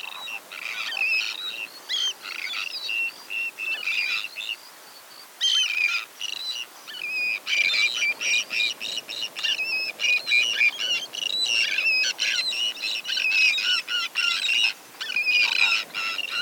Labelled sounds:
Sandwich Tern (Thalasseus sandvicensis)